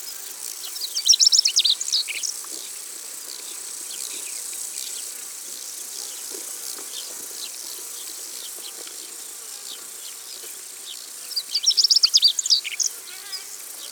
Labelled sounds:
Chestnut-eared Bunting (Emberiza fucata)
- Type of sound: song
- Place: Torma Lake, Buryatia, Russian Federation
- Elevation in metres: 550
- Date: 2019-06-24 10:30